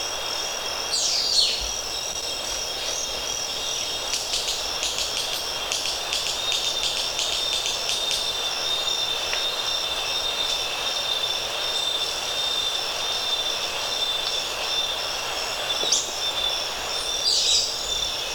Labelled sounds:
Orange-collared Manakin (Manacus aurantiacus)
- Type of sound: Lekking
- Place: Costa Rica San Isidro, Los Cusingos, Costa Rica
- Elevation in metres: 700
- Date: 1992-03-26